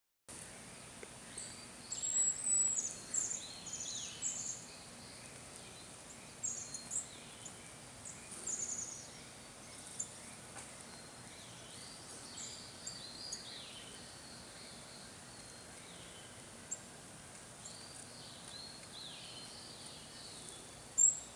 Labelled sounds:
Eurasian Nuthatch (Sitta europaea)
- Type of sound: call
- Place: Lugu Township, Nantou County, Taiwan
- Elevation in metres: 1200
- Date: 2022-11-20 06:30